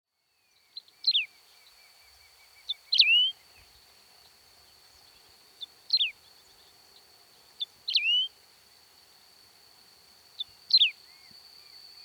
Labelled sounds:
Wedge-tailed Grass Finch (Emberizoides herbicola)
- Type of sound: song
- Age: adult
- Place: Trilha para o Capão, Lencois-BA, Bahia, Brazil
- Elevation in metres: 950
- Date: 2021-01-02 06:30